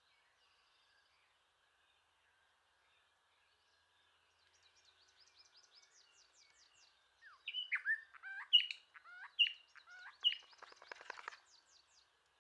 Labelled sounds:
Blue Mockingbird (Melanotis caerulescens)